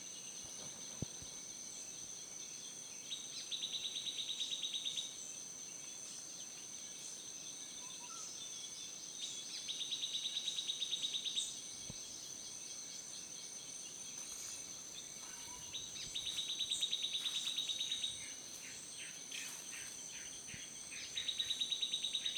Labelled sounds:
Gosling's Apalis (Apalis goslingi)
- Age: adult
- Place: Djomo, Bayanga, Sangha-Mbare, Central African Republic
- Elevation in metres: 380
- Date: 2020-12-20 08:00